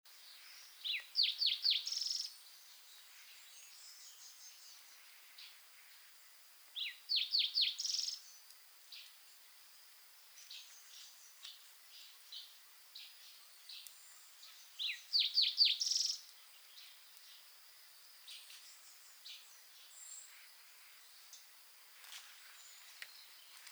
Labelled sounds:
Green-tailed Towhee (Pipilo chlorurus)
- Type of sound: call, song
- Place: San Bernardino National Wildlife Refuge, Cochise County, Arizona, United States
- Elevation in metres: 1100
- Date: 2010-10-15 09:09
- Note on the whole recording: wintering bird (or migrant); Individual No 5